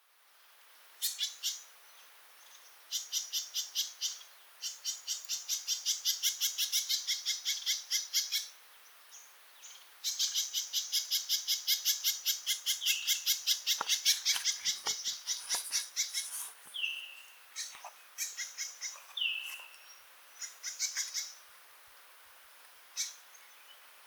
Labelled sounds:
Little Spiderhunter (Arachnothera longirostra)
- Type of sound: call
- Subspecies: sordida
- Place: Green Climbers Home, Thakhek, Khammouane, Laos
- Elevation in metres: 220
- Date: 2022-02-25 08:45
- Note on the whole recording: Single bird calling while feeding